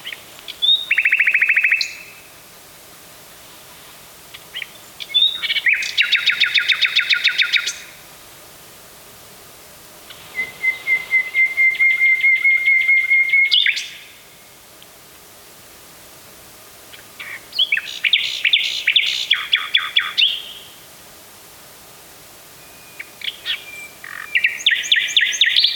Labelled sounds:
Common Nightingale (Luscinia megarhynchos)
- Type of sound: song